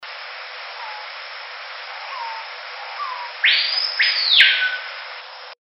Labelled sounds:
Screaming Piha (Lipaugus vociferans)
- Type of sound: song
- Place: La Sonora-Piamonte, Cauca, Colombia
- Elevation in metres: 440
- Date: 2019-10-18 10:00